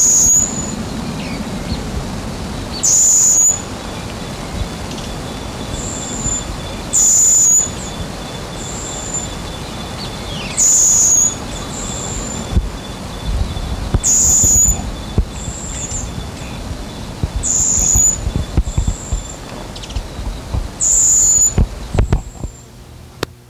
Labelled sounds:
Red-eared Parrotfinch (Erythrura coloria)
- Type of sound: call